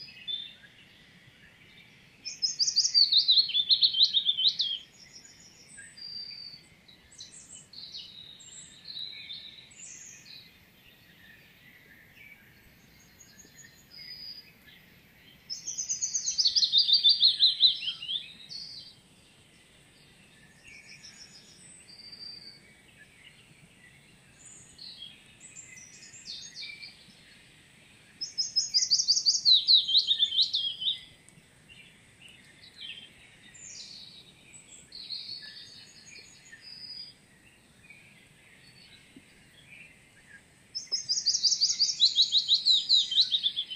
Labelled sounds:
Willow Warbler (Phylloscopus trochilus)
- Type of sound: song